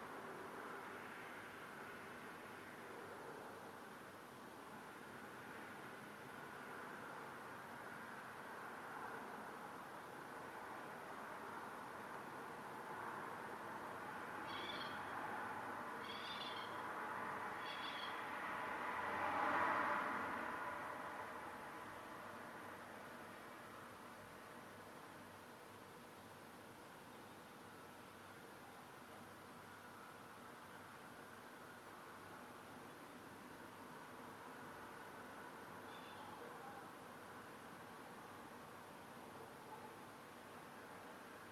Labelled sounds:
Common Moorhen (Gallinula chloropus)